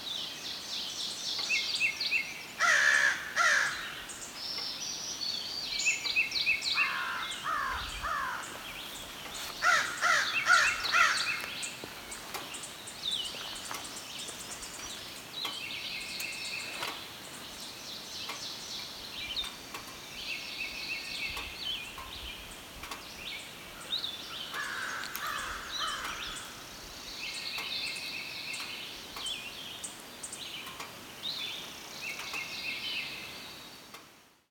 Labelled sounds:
American Crow (Corvus brachyrhynchos)
- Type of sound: call